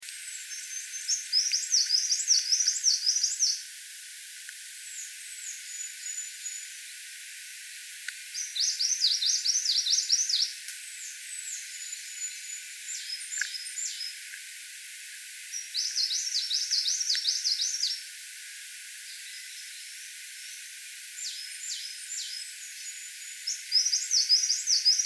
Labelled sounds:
Hartert's Leaf Warbler (Phylloscopus goodsoni)
- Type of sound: song
- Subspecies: fokiensis
- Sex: male
- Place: Longwangshan, Anji, Huzhou Shi, Zhejiang Sheng, China
- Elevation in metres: 1300
- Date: 2013-04-14 09:30